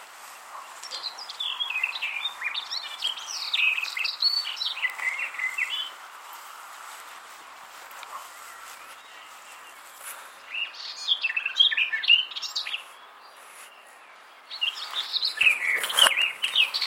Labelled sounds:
Garden Warbler (Sylvia borin)
- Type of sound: song
- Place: Balsthal, Thal, Solothurn, Switzerland
- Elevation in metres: 480
- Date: 2015-04-25 06:58